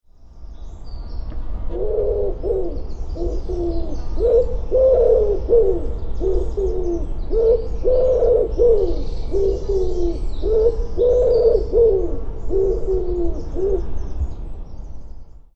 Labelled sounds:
Common Wood Pigeon (Columba palumbus)
- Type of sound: song
- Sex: male
- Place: Piñeiral do Con do Forno, Arousa, Galicia, Spain
- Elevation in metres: 30
- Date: 2022-07-10 09:30